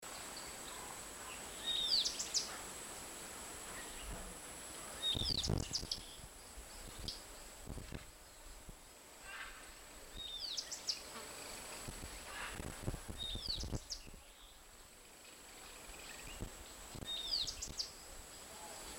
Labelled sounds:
Olive-backed Euphonia (Euphonia gouldi)
- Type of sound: song
- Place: Refigio Bartola, Rio San Juan, Nicaragua
- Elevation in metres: 90
- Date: 2014-07-31 16:00